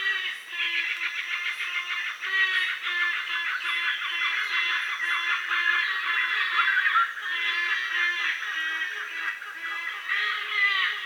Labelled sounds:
Yellow-casqued Hornbill (Ceratogymna elata)